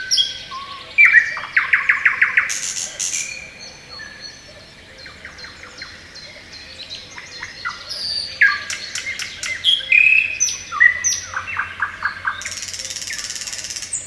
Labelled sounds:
Thrush Nightingale (Luscinia luscinia)
- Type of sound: song